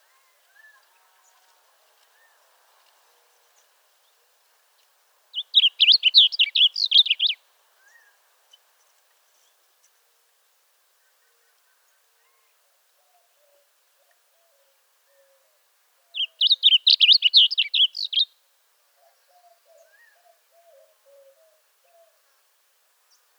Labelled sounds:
Blue Grosbeak (Passerina caerulea)
- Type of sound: song